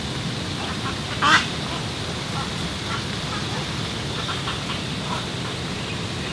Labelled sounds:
Black-crowned Night Heron (Nycticorax nycticorax)
- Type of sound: call
- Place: Bogor Botanical Gardens, Bogor, West Java, Indonesia
- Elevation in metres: 280
- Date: 2015-03-30 07:30